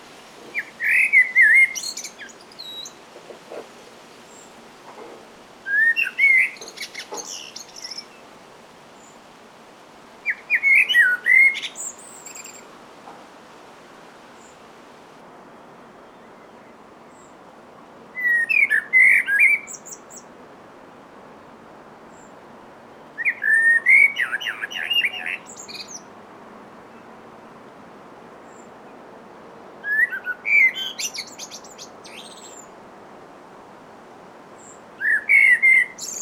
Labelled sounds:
Common Blackbird (Turdus merula)
- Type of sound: song